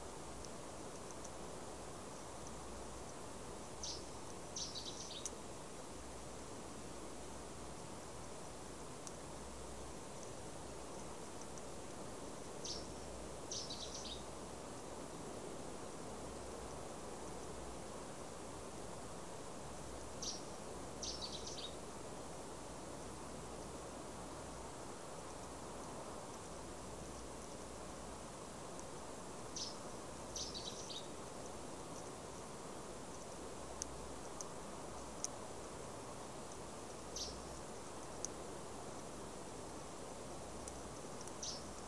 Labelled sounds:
Cetti's Warbler (Cettia cetti)
- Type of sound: song